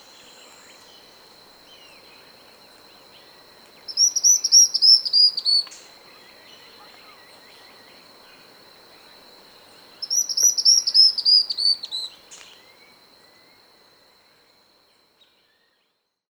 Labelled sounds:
Squamate Antbird (Myrmoderus squamosus)
- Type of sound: canto